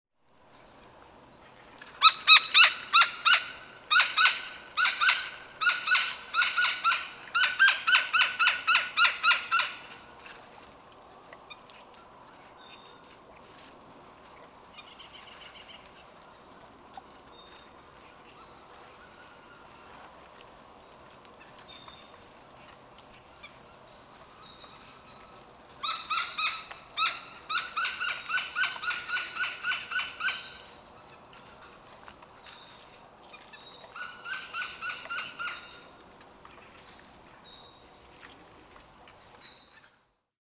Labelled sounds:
Gila Woodpecker (Melanerpes uropygialis)
- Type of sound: call, flight call
- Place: San Pedro House, Sierra Vista, Cochise County, Arizona, United States
- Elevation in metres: 1200
- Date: 2017-12-24 10:14
- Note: it took flight three times while calling and continued to call after landing